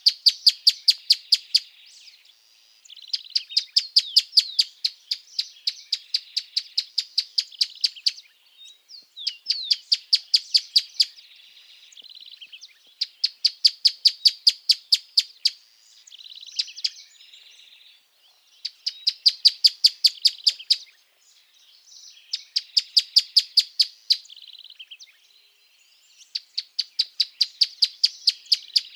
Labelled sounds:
Bolivian Earthcreeper (Tarphonomus harterti)
- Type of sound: song